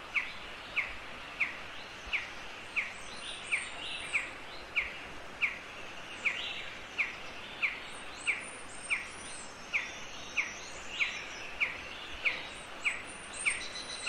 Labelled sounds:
Rufous-vented Tapaculo (Scytalopus femoralis)
- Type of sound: song